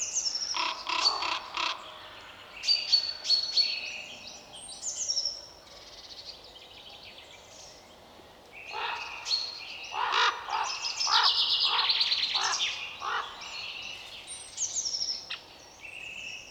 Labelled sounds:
Northern Raven (Corvus corax)